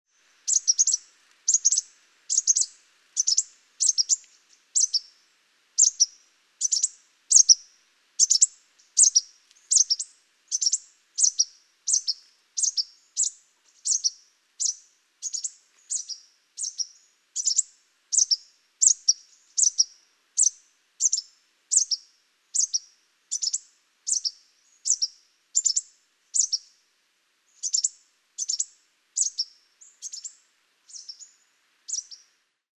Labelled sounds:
Green-tailed Sunbird (Aethopyga nipalensis)
- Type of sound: call
- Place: Eagle Nest, Bompu camp area, Arrunachal Pradesh, India
- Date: 2018-03-31 15:00